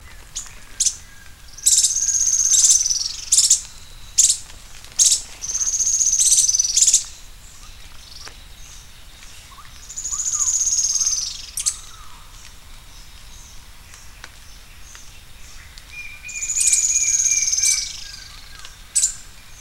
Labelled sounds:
Olive Spinetail (Cranioleuca obsoleta)
- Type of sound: call, song
- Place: Intervales National Park, Sao Paulo, Brazil
- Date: 2004-08-06 06:45
- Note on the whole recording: ID certainty 100%. (Archiv. tape 331 side B track 22 seq. B)